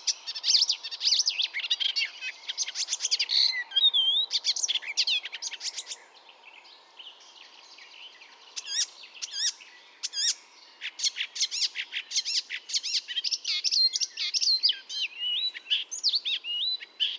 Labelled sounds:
Icterine Warbler (Hippolais icterina)